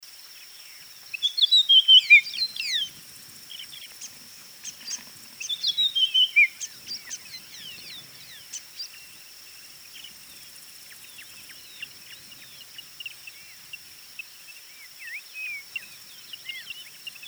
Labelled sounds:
Red-winged Lark (Mirafra hypermetra)
- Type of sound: song
- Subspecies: hypermetra
- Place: Tsavo West National Park, Taita-Taveta County, Kenya
- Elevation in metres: 900
- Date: 2018-12-09 09:24